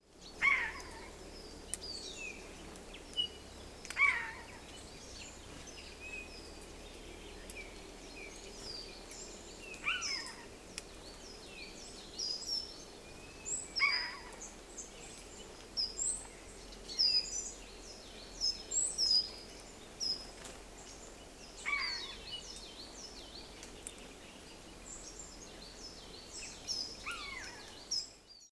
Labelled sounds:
Eurasian Jay (Garrulus glandarius)
- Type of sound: call, mimicry/imitation
- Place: Salvezines, Aude, Occitanie, France
- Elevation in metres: 1100
- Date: 2021-02-20 16:25
- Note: Mimicry of Buteo buteo. High-pass filtered (500Hz, 6dB). d100 + em272 clippy stereo